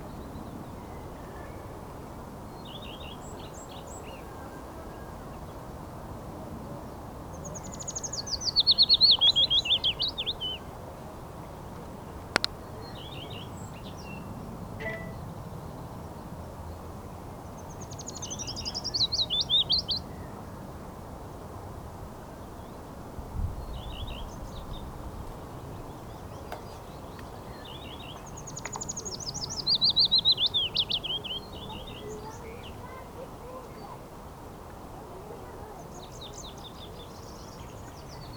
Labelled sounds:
Willow Warbler (Phylloscopus trochilus)
- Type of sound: song